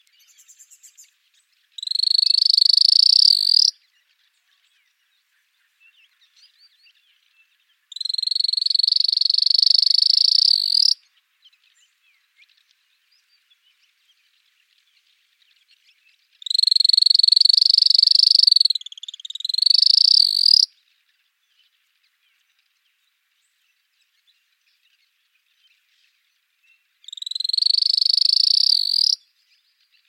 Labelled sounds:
Slender-billed Inezia (Inezia tenuirostris)
- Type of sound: song
- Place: Riohacha, La Guajira, Colombia
- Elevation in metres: 0
- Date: 2016-12-11 09:00